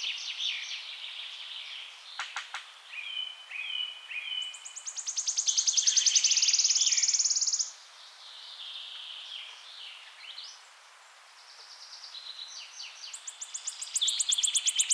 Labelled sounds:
Wood Warbler (Phylloscopus sibilatrix)
- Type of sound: song